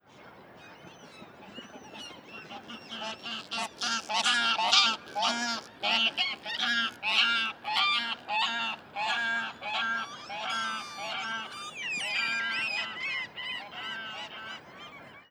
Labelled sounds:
Greylag Goose (Anser anser)
- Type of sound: flight call
- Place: Lövöbådan, Västerbottens län, Sweden
- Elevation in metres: 0
- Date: 2019-04-26 07:30